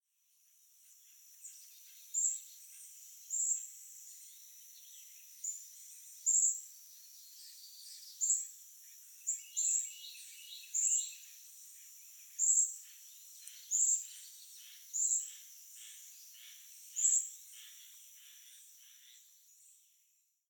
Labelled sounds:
Northern Cardinal (Cardinalis cardinalis)
- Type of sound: call
- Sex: male
- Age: adult
- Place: Skidaway Island, Chatham County, GA USA, United States
- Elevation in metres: 0
- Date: 2020-06-07 06:30
- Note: One of a wide variety of vocalizations